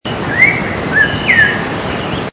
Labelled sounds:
Black-throated Grosbeak (Saltator fuliginosus)
- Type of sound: song
- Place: Pernambuco, Igarassu, Usina São José, Brazil
- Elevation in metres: 4
- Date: 2007-05-10